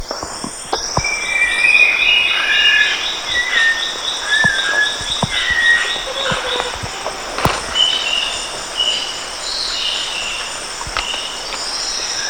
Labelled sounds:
White-necked Thrush (Turdus albicollis)
- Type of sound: song
- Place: Sacha Lodge, Rio Napo, Orellana, Ecuador
- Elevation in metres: 250
- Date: 1998-03-04